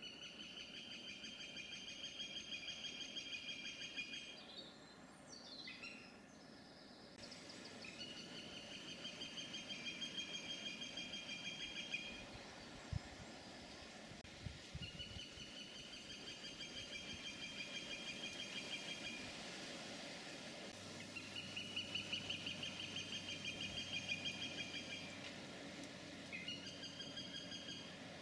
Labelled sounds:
Northern Goshawk (Accipiter gentilis)
- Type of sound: call